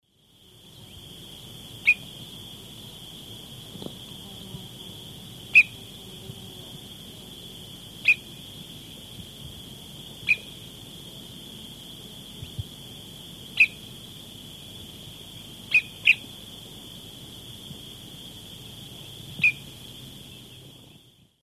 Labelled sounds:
Maranon Crescentchest (Melanopareia maranonica)
- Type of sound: call
- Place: Zamora-Chinchipe: SE Zumba: turnoff to Chito on La Chonta - El Chorro road, Ecuador
- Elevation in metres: 1150
- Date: 2003-06-24 15:10